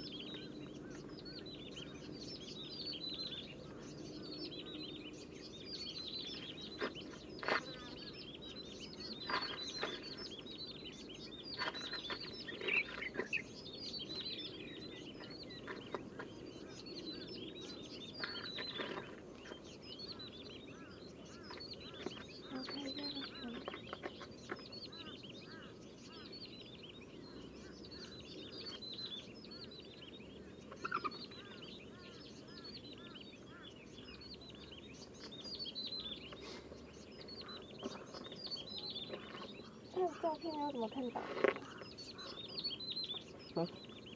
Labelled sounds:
Yellow-bellied Prinia (Prinia flaviventris)
- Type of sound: song